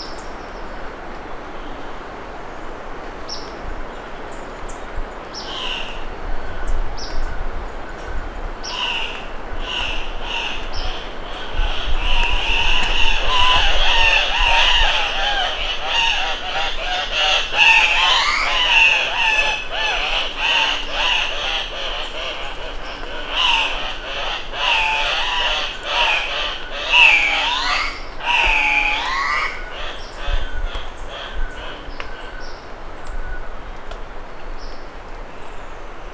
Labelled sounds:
Andean Cock-of-the-rock (Rupicola peruvianus)
- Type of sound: call